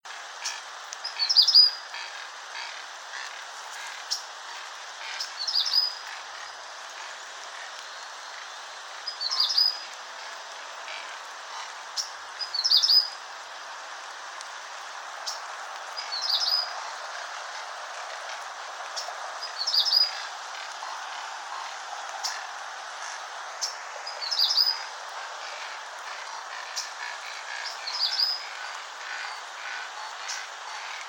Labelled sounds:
Isthmian Wren (Cantorchilus elutus)
- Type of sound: song
- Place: Costa del Este, near Panama City, Panama
- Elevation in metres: 0
- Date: 2020-05-28 07:25